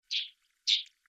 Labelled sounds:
Alpine Accentor (Prunella collaris)
- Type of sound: alarm call, conflict call, flight call
- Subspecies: collaris
- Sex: male
- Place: Vysoké Tatry, Poprad, Prešovský kraj, Slovakia
- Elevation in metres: 1800
- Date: 2017-05-08 14:00